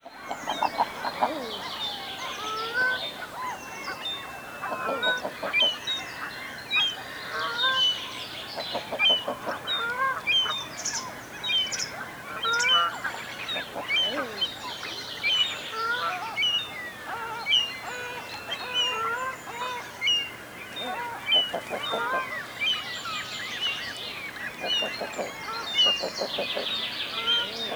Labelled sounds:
Common Eider (Somateria mollissima)
- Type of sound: song, display
- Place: Kallvik, Helsinki, Uusimaa, Finland
- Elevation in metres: 0
- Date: 2023-04-21 07:04